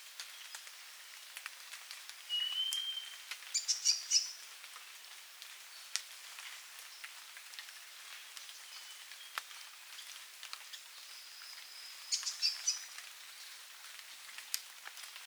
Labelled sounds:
Large Scrubwren (Sericornis nouhuysi)
- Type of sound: call